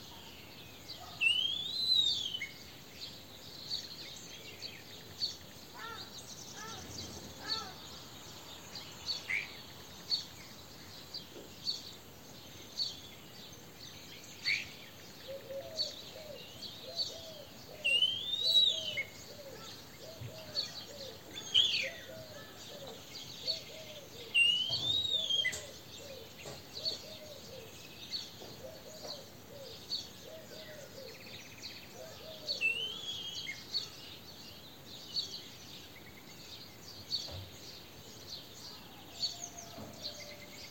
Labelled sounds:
Spotless Starling (Sturnus unicolor)
- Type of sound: song
- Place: Cuenca Alta del Manzanares (near Soto del Real), Madrid, Comunidad de Madrid, Spain
- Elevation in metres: 950
- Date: 2020-05-09 7:30